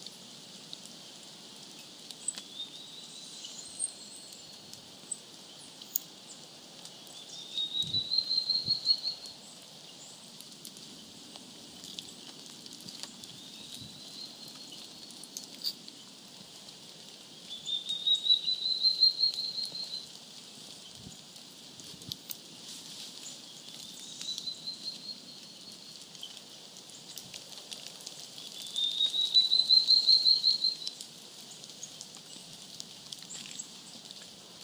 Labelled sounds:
Crescent-faced Antpitta (Grallaricula lineifrons)
- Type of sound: song